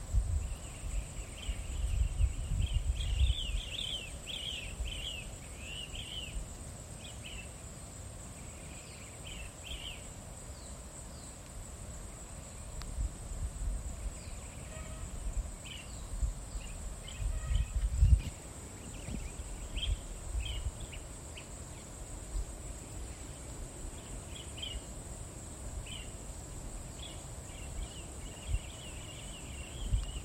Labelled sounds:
White-throated Bee-eater (Merops albicollis)